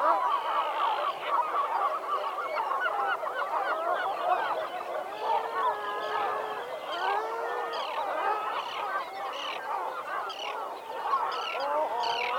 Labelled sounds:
Vega Gull (Larus vegae)
- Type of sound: call